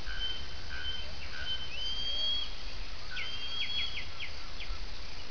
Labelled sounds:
Mantled Hawk (Pseudastur polionotus)
- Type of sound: call
- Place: Vale da Revolta, Teresópolis, Rio de Janeiro, Brazil
- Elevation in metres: 1000
- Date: 2014-11-29 10:30